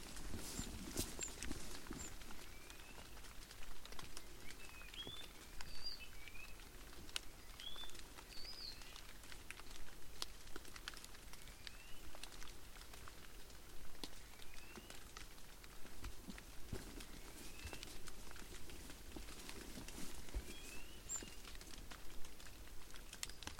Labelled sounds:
Dusky Crimsonwing (Cryptospiza jacksoni)
- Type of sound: call
- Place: Bufumbira (near Bwanjebe), Wilaya ya Kisoro, Mkoa wa Magharibi, Uganda
- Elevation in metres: 2700
- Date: 2005-11-22 13:30
- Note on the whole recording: No modification. Along the trail on Mt. Sabinyo, no exact coordinates. The faint tsip calls belong to this species, the stronger calls are unknown to me